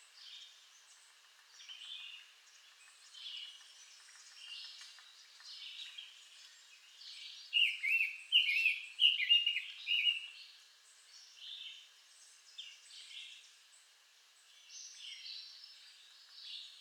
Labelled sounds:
Summer Tanager (Piranga rubra)
- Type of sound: song